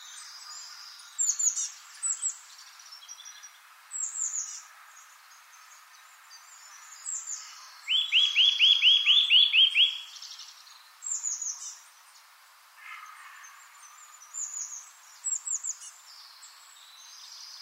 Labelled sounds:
Eurasian Nuthatch (Sitta europaea)
- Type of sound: song